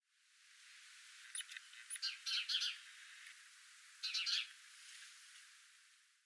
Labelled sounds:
House Sparrow (Passer domesticus)
- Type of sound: call
- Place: Remagen, Rheinland-Pfalz, Germany
- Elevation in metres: 70
- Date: 2018-10-03 11:30